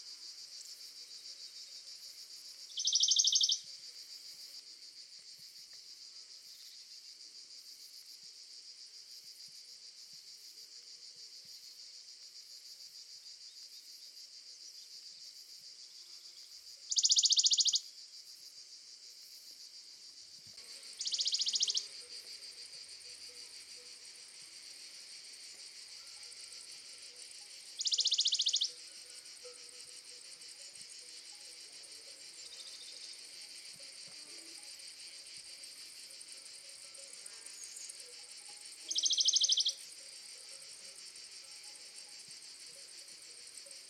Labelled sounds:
Western Bonelli's Warbler (Phylloscopus bonelli)
- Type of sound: song